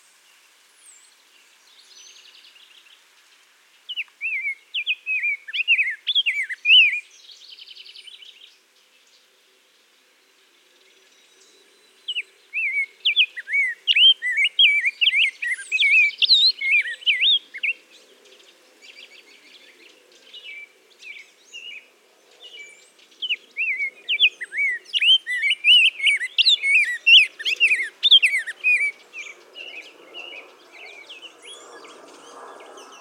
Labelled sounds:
Rose-breasted Grosbeak (Pheucticus ludovicianus)
- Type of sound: song